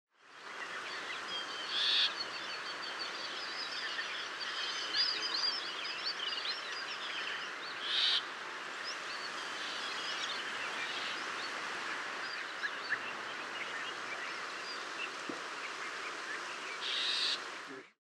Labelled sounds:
Bay-backed Shrike (Lanius vittatus)
- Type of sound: call
- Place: Bokkapuram area, The Nilgiris County, Tamil Nadu, India
- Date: 2017-04-17 17:00